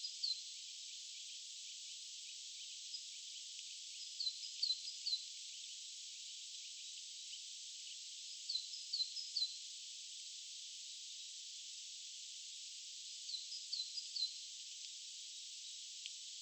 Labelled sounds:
Coal Tit (Periparus ater)
- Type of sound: song